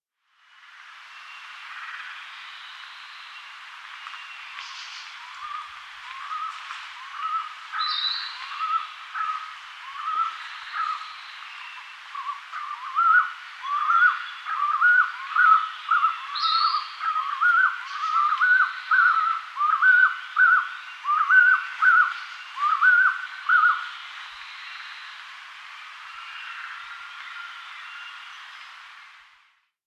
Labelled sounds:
Collared Puffbird (Bucco capensis)
- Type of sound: song
- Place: Amazon Manu Lodge, Madre de Dios, Peru
- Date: 2009-07-26 06:00
- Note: ID certainty 100%. (Archiv. tape 544 side A track 146 seq. A)